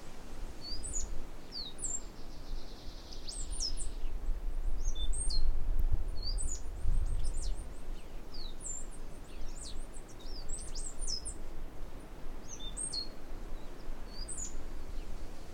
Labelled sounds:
Grey-browed Brushfinch (Arremon assimilis)